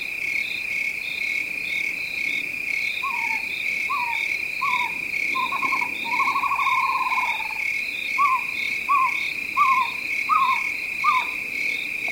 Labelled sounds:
Western Screech Owl (Megascops kennicottii)
- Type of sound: alarm call